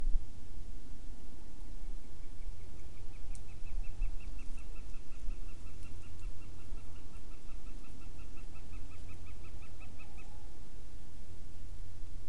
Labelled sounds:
Northern Goshawk (Accipiter gentilis)
- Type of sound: song
- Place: Bishops Wood, near Chipnall, Shropshire/Staffordshire, England, United Kingdom
- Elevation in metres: 140
- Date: 2022-05-09 00:30
- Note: Same bird as previous recording